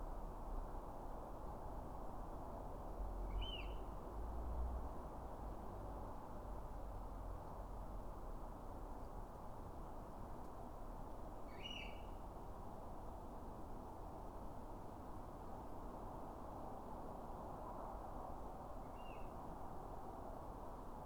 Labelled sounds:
Eurasian Oystercatcher (Haematopus ostralegus)
- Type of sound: nocturnal flight call
- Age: adult
- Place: Great Britain (near Huddersfield), West Yorkshire, England, United Kingdom
- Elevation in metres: 150
- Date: 2022-05-04 23:46